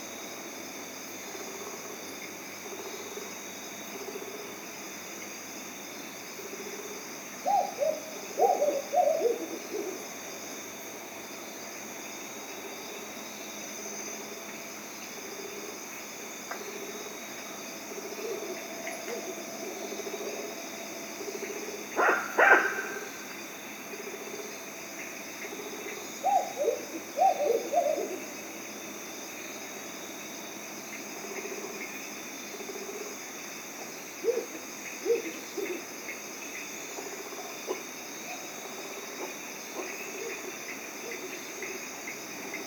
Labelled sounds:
African Wood Owl (Strix woodfordii)